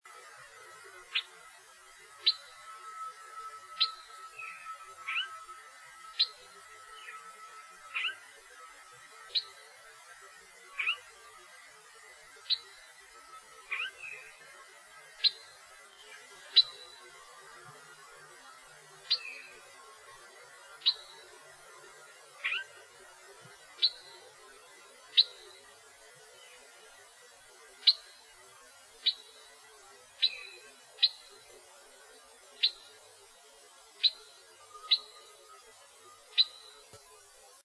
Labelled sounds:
Variable Oriole (Icterus pyrrhopterus)
- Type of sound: call
- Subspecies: pyrrhopterus
- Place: Hotel El Puente, Villa Tunari, Cochabamba, Bolivia
- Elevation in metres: 340
- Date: 2004-07-17 18:00